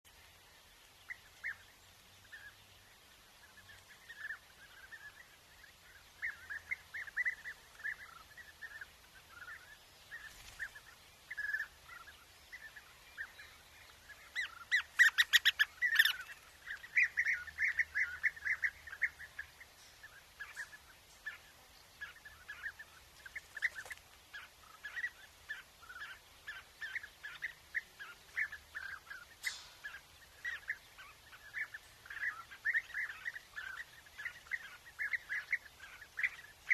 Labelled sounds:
European Bee-eater (Merops apiaster)
- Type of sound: call, flight call
- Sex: female, male
- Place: espartinas, sevilla, andalucía, Spain
- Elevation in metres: 140
- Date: 2017-05-14
- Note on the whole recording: Parte 6 de 12. Colonia de abejarucos en un talud arenoso al pie de una alambrada la cual utilizan las aves para procesar las abejas que capturan y extraer el aguijón. En el momento de la grabación las aves estaban pleno proceso de cortejo